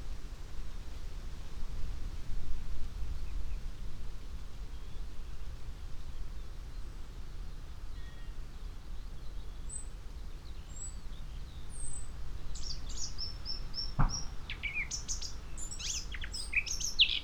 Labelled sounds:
Eurasian Blackcap (Sylvia atricapilla)